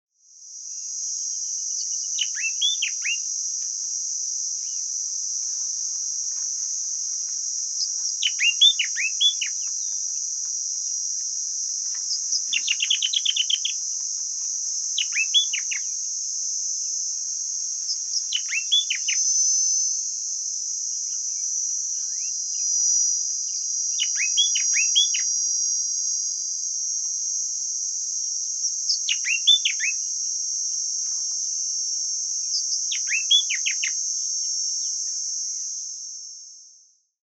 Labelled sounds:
Layard's Warbler (Curruca layardi)
- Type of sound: song
- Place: Spreethoogte Pass area, Namibia
- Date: 2016-11-07 11:00